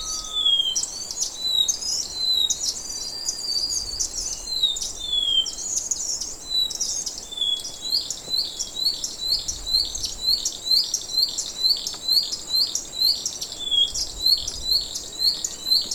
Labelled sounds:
Giant White-eye (Megazosterops palauensis)
- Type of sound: song